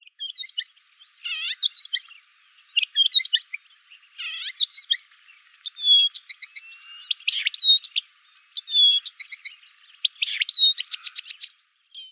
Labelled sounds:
Large-billed Lark (Galerida magnirostris)
- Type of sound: call
- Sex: male
- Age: adult
- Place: Emthanjeni Local Municipality, Bo-Karoo, Northern Cape, South Africa
- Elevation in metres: 1300
- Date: 2020-10-16 05:30
- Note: Calling from Karoo veld with interspersed warning calls